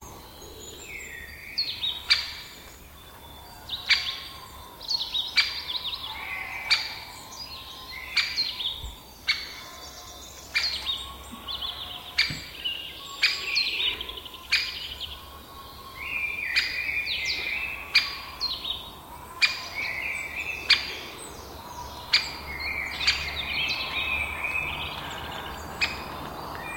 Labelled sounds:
Great Spotted Woodpecker (Dendrocopos major)
- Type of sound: call
- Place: Oukaimeden, Morocco
- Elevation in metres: 2600
- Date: 2012-05-01 06:00